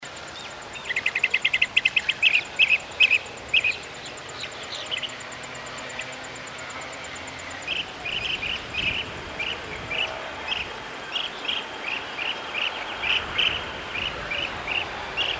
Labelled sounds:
Blue-tailed Bee-eater (Merops philippinus)
- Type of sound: flight call
- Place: Peninsular Malaysia (near Subang), Selangor, Malaysia
- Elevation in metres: 50
- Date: 1982-10-24 16:30
- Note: Small flock in public park near terminal building of old Subang International Airport